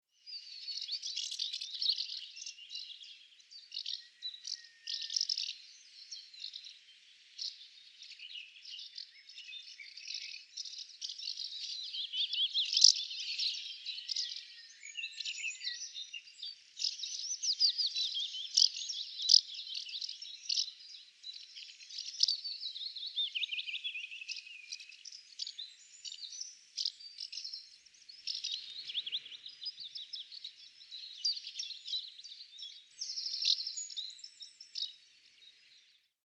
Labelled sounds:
Common House Martin (Delichon urbicum)
- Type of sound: call
- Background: Huismus)
- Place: De Biesbosch, Noord-Brabant, Netherlands
- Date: 2007-05-19 07:50